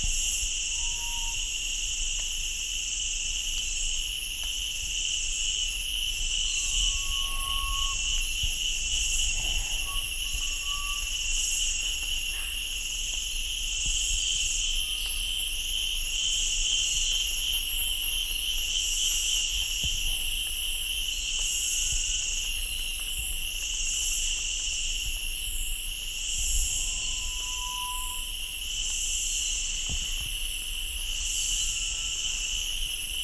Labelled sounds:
Palau Bush Warbler (Horornis annae)
- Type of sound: song